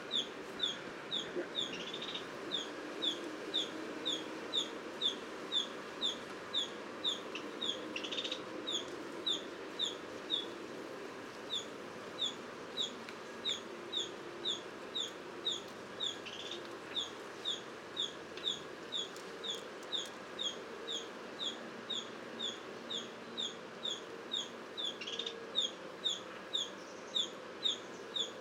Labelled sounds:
Narcissus Flycatcher (Ficedula narcissina)
- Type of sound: call
- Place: Dongyin Playground, Taiwan
- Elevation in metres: 50
- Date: 2021-04-20 08:00